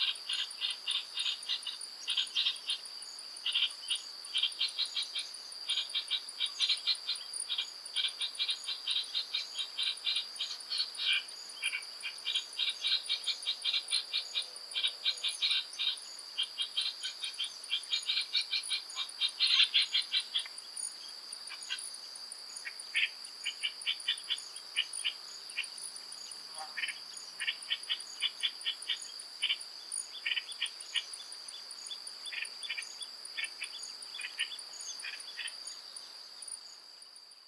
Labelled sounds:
Streak-eared Bulbul (Pycnonotus conradi)
- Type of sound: call